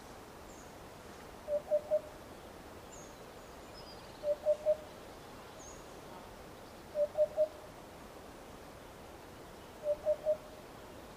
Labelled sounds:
Eurasian Hoopoe (Upupa epops)
- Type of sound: song